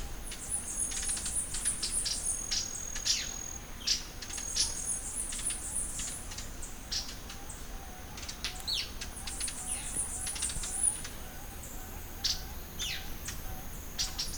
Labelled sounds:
Dusky-faced Tanager (Mitrospingus cassinii)
- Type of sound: call